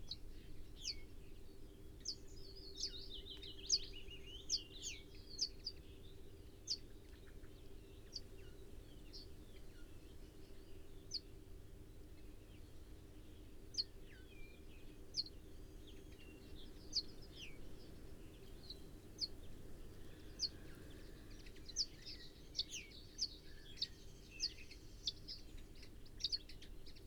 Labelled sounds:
Common Linnet (Linaria cannabina)
- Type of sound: call